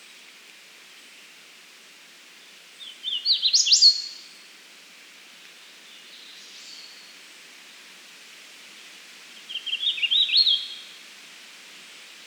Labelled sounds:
Hooded Warbler (Setophaga citrina)
- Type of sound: song